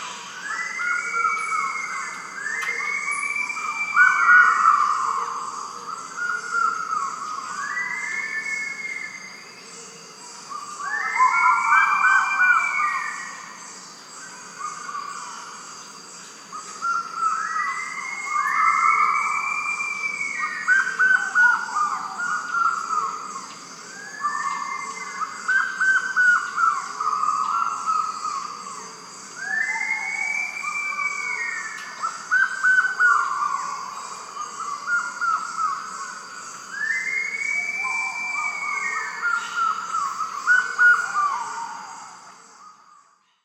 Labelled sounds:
Lilac Kingfisher (Cittura cyanotis)
- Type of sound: song